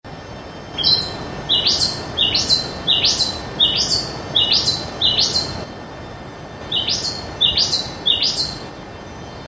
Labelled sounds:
Riverside Wren (Cantorchilus semibadius)
- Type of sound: song
- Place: Punta Burica, Chiriqui, Panama
- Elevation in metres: 50
- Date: 2006-05-14 10:00